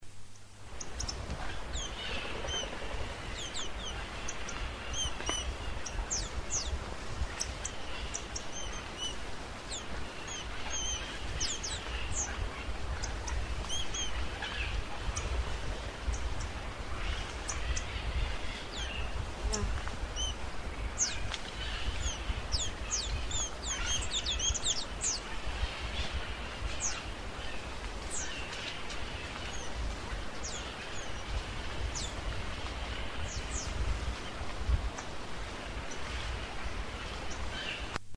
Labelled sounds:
Silver-backed Tanager (Stilpnia viridicollis)
- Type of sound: call
- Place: Gocta, near Chachapoyas, Amazonas, Peru
- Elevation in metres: 1800
- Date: 2006-05-28 10:00